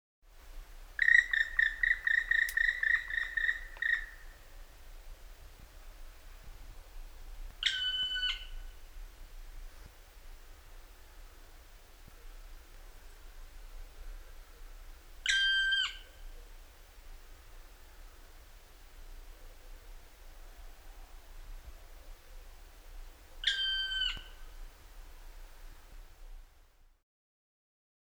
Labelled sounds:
Black Woodpecker (Dryocopus martius)
- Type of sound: call, flight call
- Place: Gmina Dzierzgowo, nidzicki, warmińsko-mazurskie, Poland
- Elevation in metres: 140
- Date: 2018-10-19 09:00